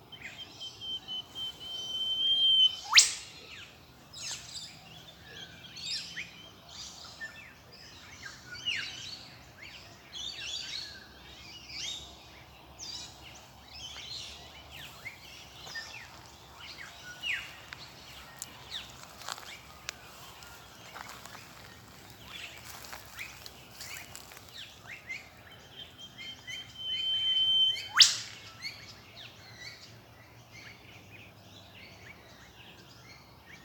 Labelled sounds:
Eastern Whipbird (Psophodes olivaceus)
- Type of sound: song